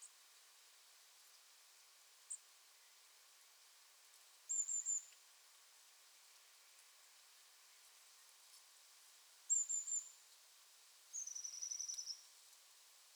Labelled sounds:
Long-tailed Tit (Aegithalos caudatus)